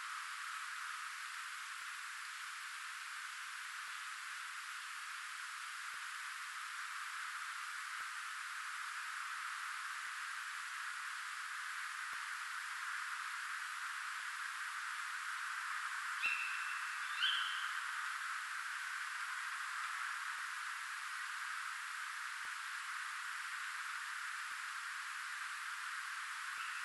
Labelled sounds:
Tawny Owl (Strix aluco)
- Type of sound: call